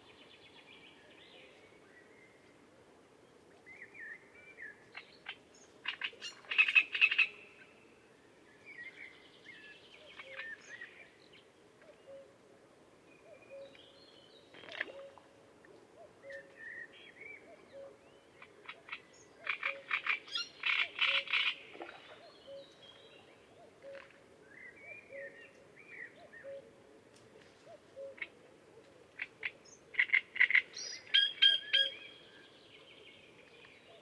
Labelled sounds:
Great Reed Warbler (Acrocephalus arundinaceus)
- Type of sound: song